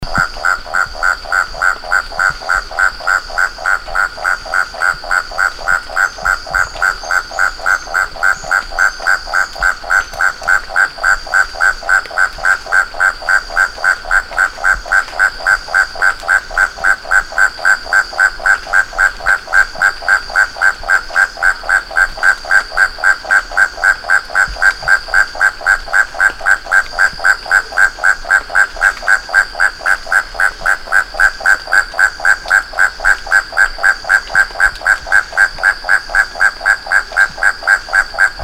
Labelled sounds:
White-striped Forest Rail (Rallicula leucospila)
- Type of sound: call
- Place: Arfak Mountain Trek, near Mokwan Village, West Papua >1800m (approx), Indonesia
- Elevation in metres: 1600
- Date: 2017-09-26